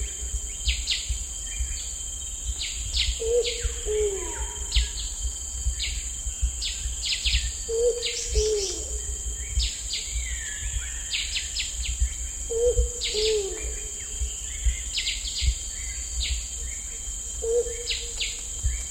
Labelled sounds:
Bornean Ground Cuckoo (Carpococcyx radiceus)
- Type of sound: song